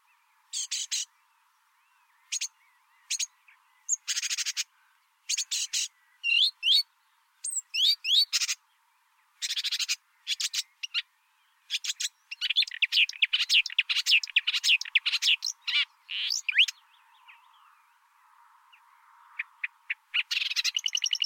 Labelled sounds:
Marsh Warbler (Acrocephalus palustris)
- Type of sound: song